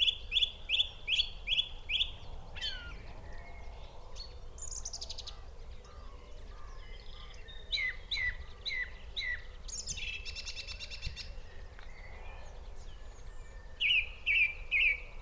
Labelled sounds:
Song Thrush (Turdus philomelos)
- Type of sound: song